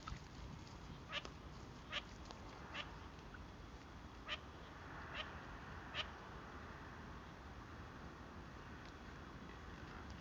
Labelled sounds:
Yellow-billed Teal (Anas flavirostris)
- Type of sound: call
- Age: adult
- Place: El Tabo, San Antonio, Valparaíso, Chile
- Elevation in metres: 2
- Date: 2021-03-08 12:22
- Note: Bird was swimming